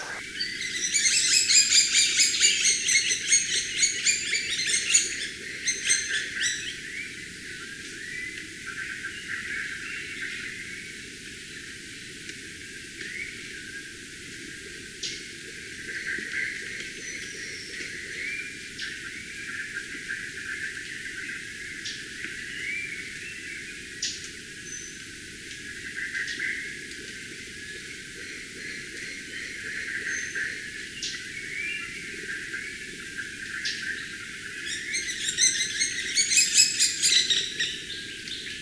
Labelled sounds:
Olive Woodpecker (Dendropicos griseocephalus)
- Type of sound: call
- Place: Suni camp, Chita Forest, southern Udzungwa Scarp, Tanzania
- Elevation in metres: 1502
- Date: 2019-07-20 06:46